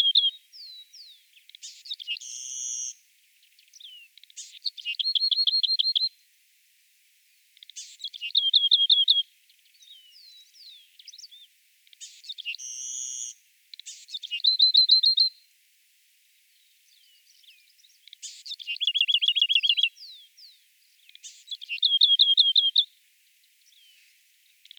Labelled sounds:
Grass Wren (Cistothorus platensis)
- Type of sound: song